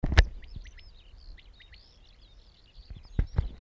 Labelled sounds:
Common Quail (Coturnix coturnix)
- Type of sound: song
- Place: Gmina Koźmin Wielkopolski, Krotoszyn County, wielkopolskie, Poland
- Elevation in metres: 130
- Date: 2019-06-09 07:30